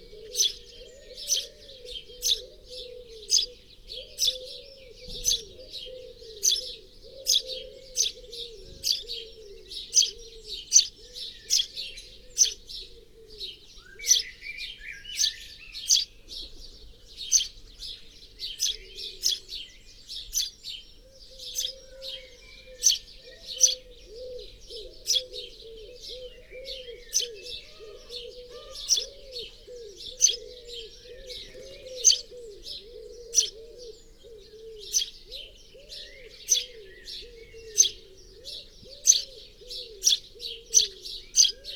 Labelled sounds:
House Sparrow (Passer domesticus)
- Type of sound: call